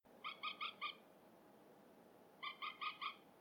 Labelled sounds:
Common Moorhen (Gallinula chloropus)
- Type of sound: nocturnal flight call
- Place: Reims, Marne, Grand Est, France
- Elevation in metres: 100
- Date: 2020-03-30 01:30